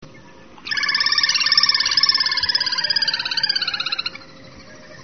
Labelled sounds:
Little Grebe (Tachybaptus ruficollis)
- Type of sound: call
- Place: Melghat Tiger Reserve, Maharashtra, India
- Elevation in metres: 543
- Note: Male Calls during breeding season which falls during mansoon